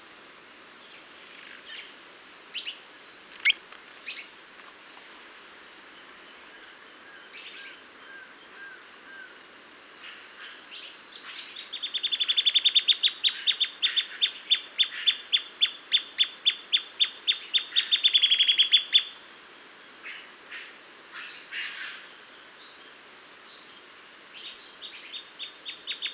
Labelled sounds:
Lesser Woodcreeper (Xiphorhynchus fuscus)
- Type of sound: song